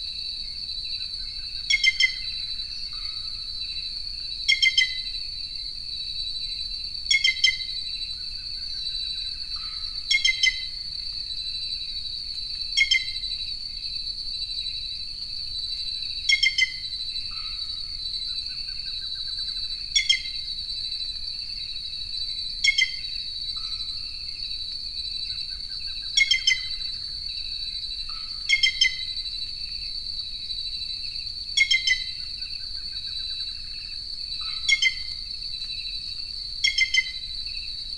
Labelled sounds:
White-naped Jay (Cyanocorax cyanopogon)
- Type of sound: call